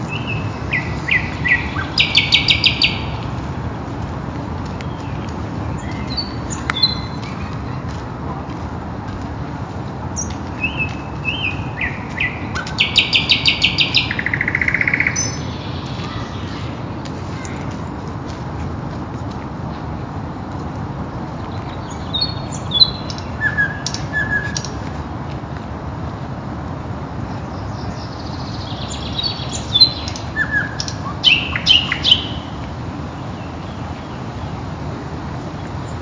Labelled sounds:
Thrush Nightingale (Luscinia luscinia)
- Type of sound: song
- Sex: male
- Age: adult
- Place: Yakimanka (near Moskva), Moskva, Moscow, Russian Federation
- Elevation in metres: 170
- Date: 2022-06-07 13:30